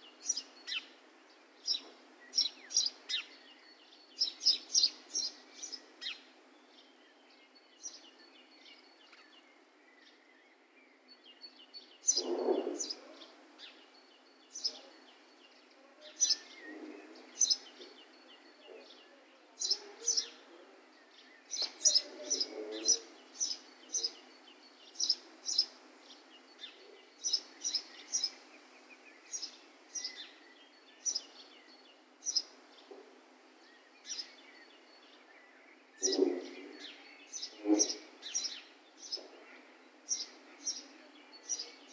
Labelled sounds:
House Sparrow (Passer domesticus)